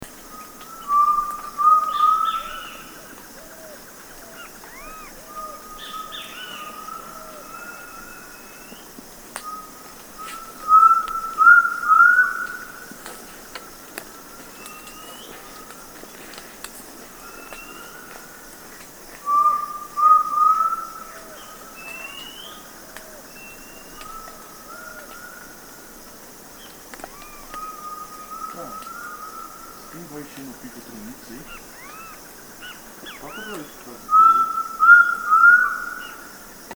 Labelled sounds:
Undulated Tinamou (Crypturellus undulatus)
- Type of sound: canto
- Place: Fazenda Praia Alta, Lagoa da Confusao-TO, Tocantins, Brazil
- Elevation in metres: 180
- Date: 2016-03-10 07:00